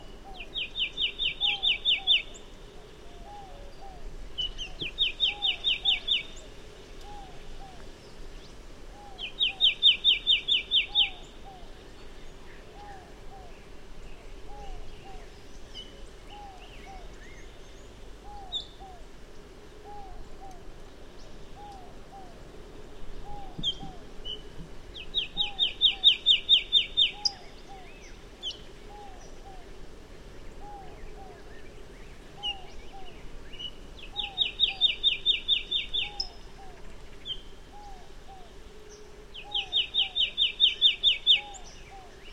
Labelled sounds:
Golden Vireo (Vireo hypochryseus)
- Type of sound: song
- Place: canyon del sabino Santa María Tecomavaca, Santa María Tecomavaca, Oaxaca, Mexico
- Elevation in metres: 650
- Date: 2016-05-22 11:00